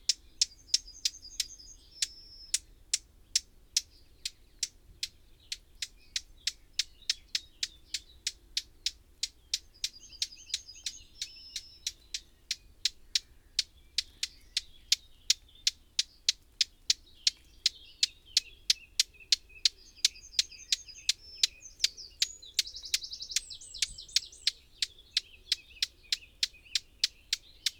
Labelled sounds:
Lesser Whitethroat (Curruca curruca)
- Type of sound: call